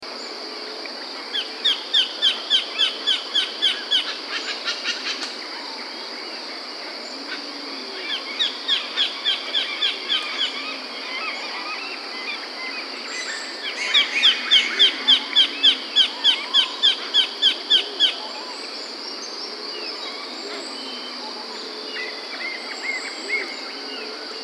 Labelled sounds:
Collared Kingfisher (Todiramphus chloris)
- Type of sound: song
- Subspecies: chloris
- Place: Sumba: forest patch in eastern Sumba, Indonesia
- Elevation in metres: 480
- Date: 2012-08-13 07:30
- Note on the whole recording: Possibly the same bird as on XC121823